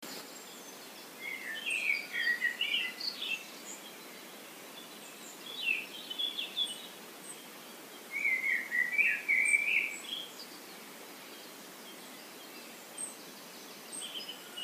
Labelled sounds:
Common Firecrest (Regulus ignicapilla)
- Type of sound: call
- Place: Augsburg, Hugenotten Weg -7brusta.nihol, Germany
- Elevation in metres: 500
- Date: 2017-05-25 09:30
- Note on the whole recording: in mixed forest -- sound was trapped :habi-{WIS.bach}